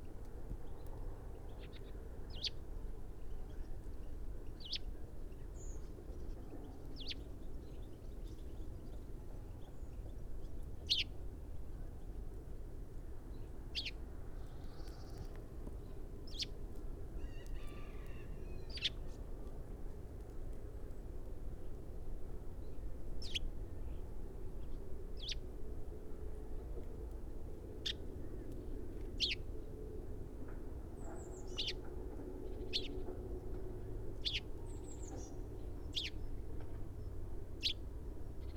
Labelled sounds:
Eurasian Tree Sparrow (Passer montanus)
- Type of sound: call